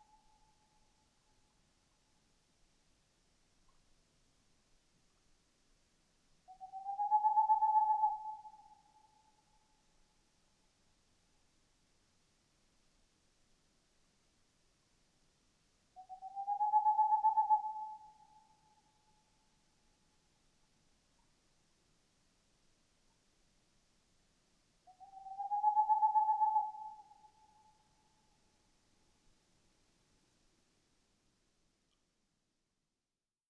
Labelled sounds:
Boreal Owl (Aegolius funereus)
- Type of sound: song